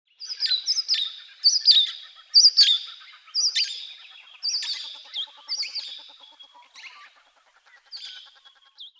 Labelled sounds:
Red-rumped Parrot (Psephotus haematonotus)
- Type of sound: flight call
- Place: Capertee National Park, NSW, Australia
- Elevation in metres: 440
- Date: 2015-08-21 08:30